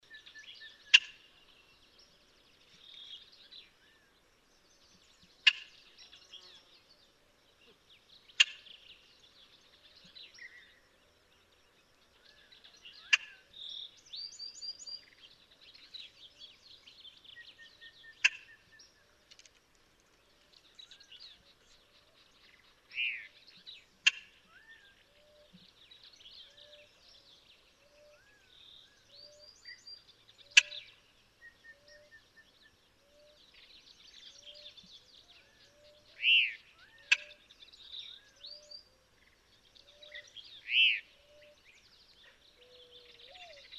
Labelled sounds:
Great-tailed Grackle (Quiscalus mexicanus)
- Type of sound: call
- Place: San Bernardino National Wildlife Refuge, Cochise County, Arizona, United States
- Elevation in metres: 1100
- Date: 2015-05-17 07:59
- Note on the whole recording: cluck call